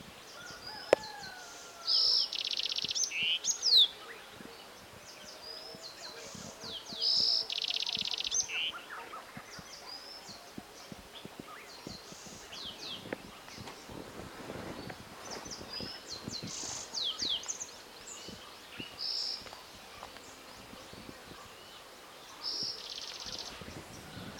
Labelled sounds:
Black-faced Canary (Crithagra capistrata)
- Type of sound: song
- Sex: male
- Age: adult
- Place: Konda (near Roça Alto Minho), Conda, Kwanza-Sul, Angola
- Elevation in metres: 900
- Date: 2018-05-19 09:00
- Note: A bird calling in a clearing in forest